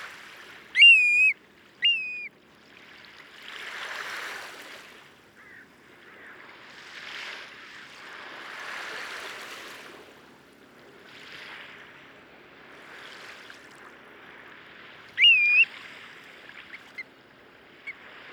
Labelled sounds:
Grey Plover (Pluvialis squatarola)
- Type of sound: call